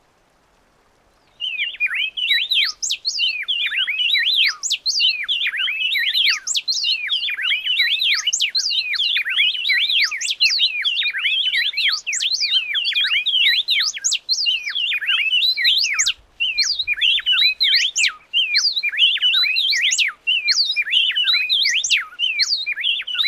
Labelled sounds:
Plain-tailed Wren (Pheugopedius euophrys)
- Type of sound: song
- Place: Concepción Province, Junin, Peru
- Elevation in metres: 3300
- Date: 2018-03-08 11:00